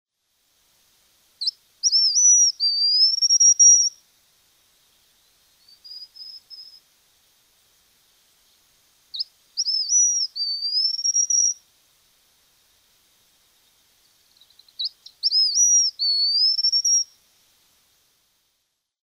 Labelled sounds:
White-naped Xenopsaris (Xenopsaris albinucha)
- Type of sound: song
- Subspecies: albinucha
- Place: Bajos Submeridionales (Laguna El Palmar), Vera, Santa Fe, Argentina